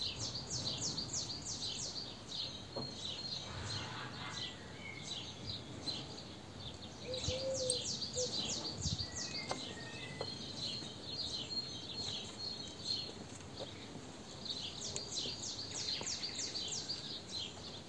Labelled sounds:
Coal Tit (Periparus ater)
- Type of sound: song